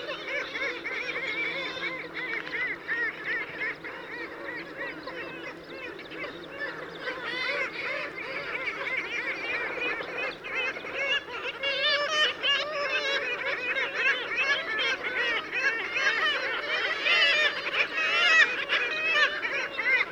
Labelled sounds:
Black-legged Kittiwake (Rissa tridactyla)
- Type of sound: call